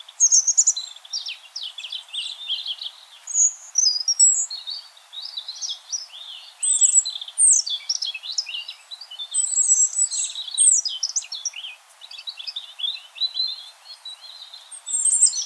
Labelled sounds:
European Robin (Erithacus rubecula)